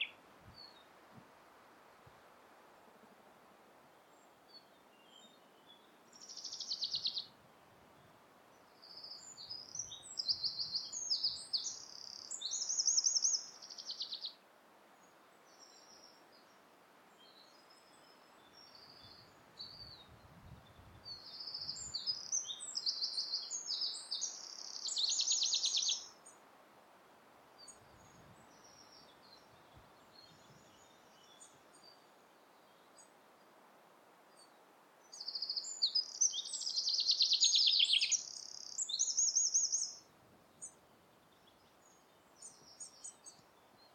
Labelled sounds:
Common Chaffinch (Fringilla coelebs)
- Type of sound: song